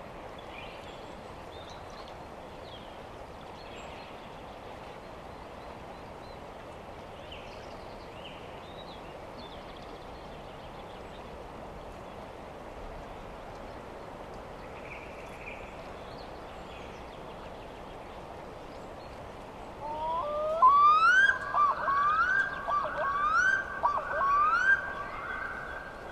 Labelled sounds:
Black-throated Loon (Gavia arctica)